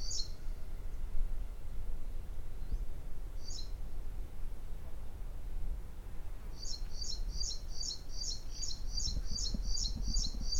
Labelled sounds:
Graceful Prinia (Prinia gracilis)
- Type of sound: song